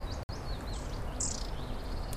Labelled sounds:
Long-tailed Tit (Aegithalos caudatus)
- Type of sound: call
- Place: Dahme-Spreewald (near Heidesee), Brandenburg, Germany
- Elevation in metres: 40
- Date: 2014-04-13 13:45